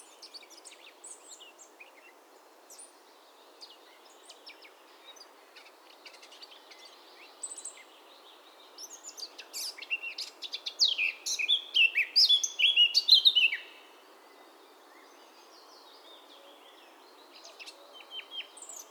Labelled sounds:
Eurasian Blackcap (Sylvia atricapilla)